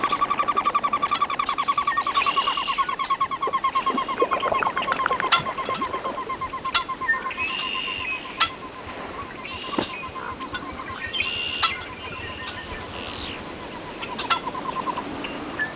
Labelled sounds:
Barrow's Goldeneye (Bucephala islandica)
- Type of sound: wing noise
- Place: Lake Chopaka, Okanogan County, Washington, United States
- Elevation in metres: 900
- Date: 2019-05-02 06:00
- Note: Males seem like they spent most of the day chasing one another up and down the lake, so lots of this wing noise